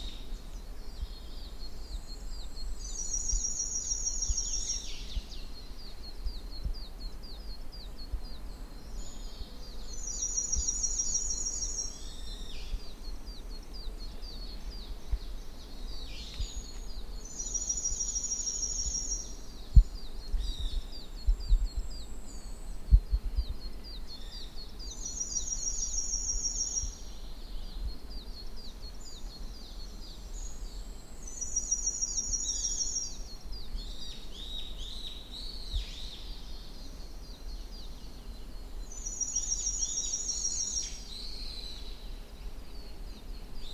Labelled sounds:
Pale-legged Leaf Warbler (Phylloscopus tenellipes)
- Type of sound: song